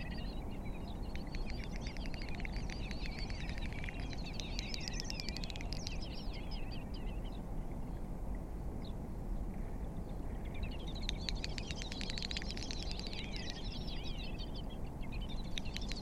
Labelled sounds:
Great Snipe (Gallinago media)